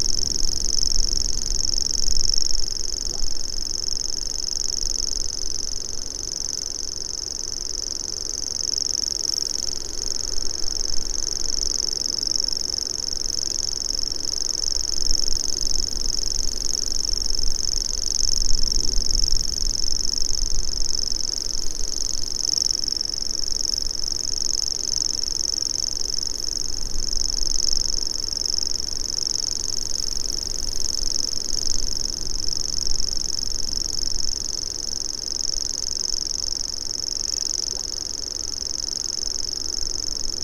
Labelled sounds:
Common Grasshopper Warbler (Locustella naevia)
- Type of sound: song